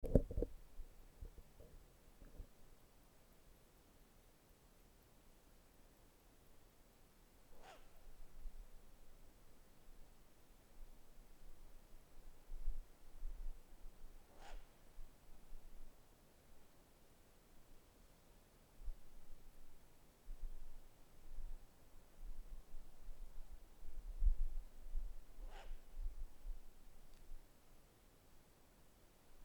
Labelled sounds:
Ural Owl (Strix uralensis)
- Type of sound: call
- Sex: female
- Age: adult
- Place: Vänge-Östfora, Uppland, Sweden
- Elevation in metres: 50
- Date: 2020-04-01 20:45